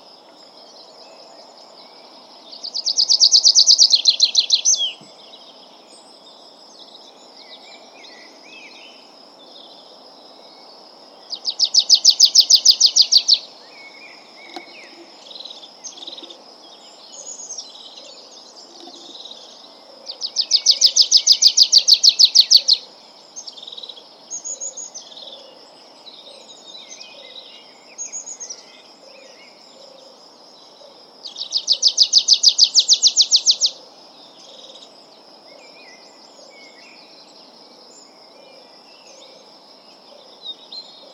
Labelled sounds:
Tree Pipit (Anthus trivialis)
- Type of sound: song